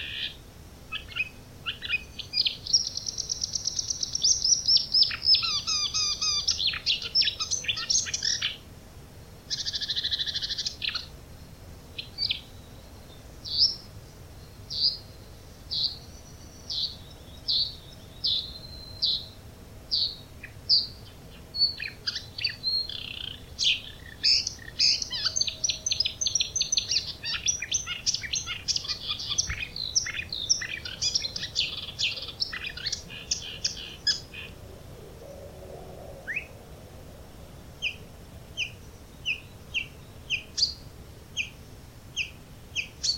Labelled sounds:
Marsh Warbler (Acrocephalus palustris)
- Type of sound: song